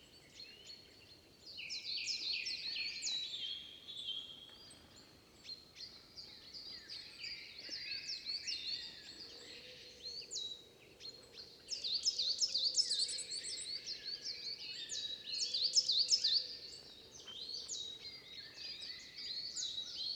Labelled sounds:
Coal Tit (Periparus ater)
- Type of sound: song